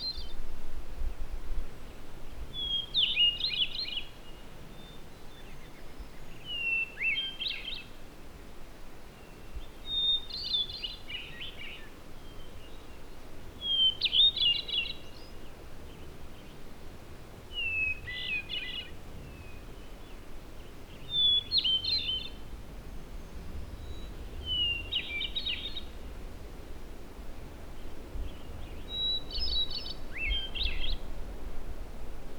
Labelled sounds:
Hermit Thrush (Catharus guttatus)
- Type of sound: song